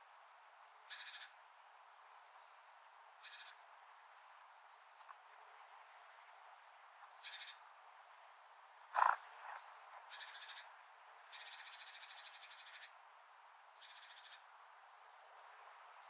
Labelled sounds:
Great Tit (Parus major)
- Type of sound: call